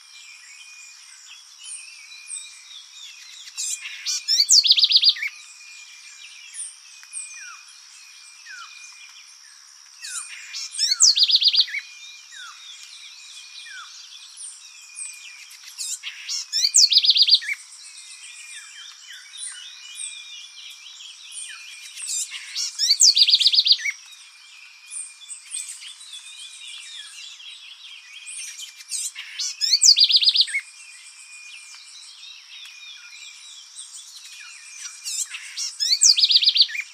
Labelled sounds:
House Wren (Troglodytes aedon)
- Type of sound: song